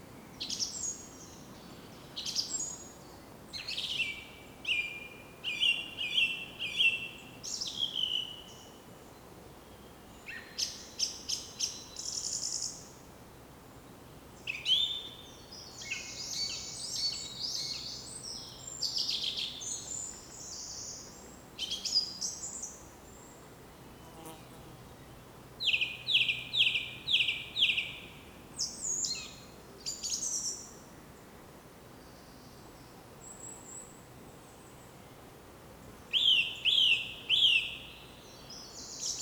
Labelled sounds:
Song Thrush (Turdus philomelos)
- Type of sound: song